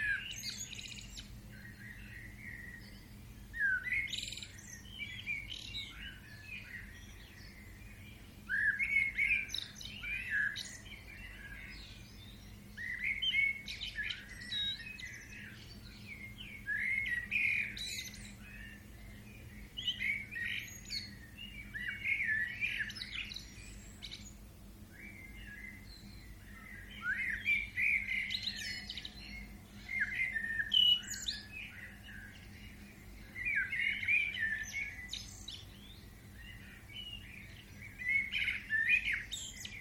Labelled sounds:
Common Blackbird (Turdus merula)
- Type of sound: song